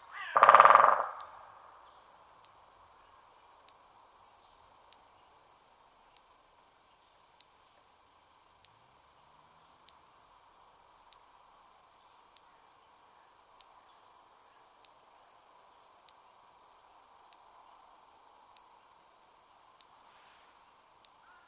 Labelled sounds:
Great Spotted Woodpecker (Dendrocopos major)